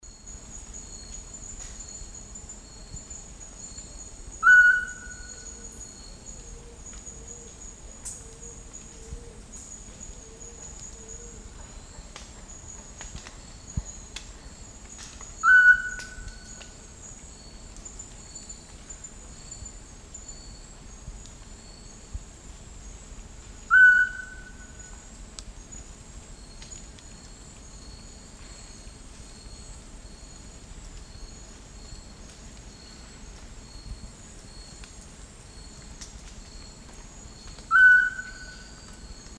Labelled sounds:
Sulawesi Scops Owl (Otus manadensis)
- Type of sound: song
- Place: Sulawesi: Tangkoko lowlands, Indonesia
- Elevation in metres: 30
- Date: 2010-07-15 20:30